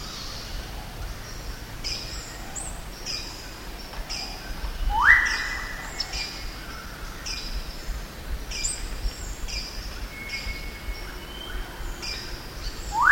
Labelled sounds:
Moluccan Starling (Aplonis mysolensis)
- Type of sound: call